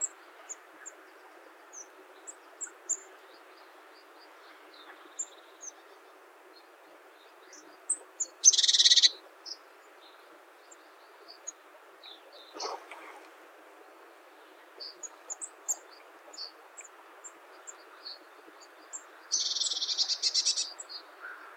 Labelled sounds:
Eurasian Blue Tit (Cyanistes caeruleus)